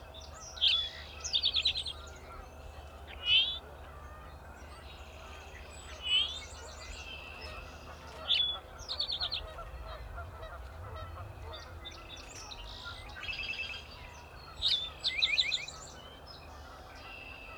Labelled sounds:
Eastern Towhee (Pipilo erythrophthalmus)
- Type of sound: song